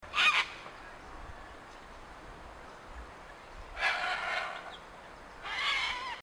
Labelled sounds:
Sulphur-crested Cockatoo (Cacatua galerita)
- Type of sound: call
- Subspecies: galerita
- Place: Eynesbury, Victoria, Australia
- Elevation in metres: 80
- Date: 2015-04-19 10:00
- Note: A bird calling in flight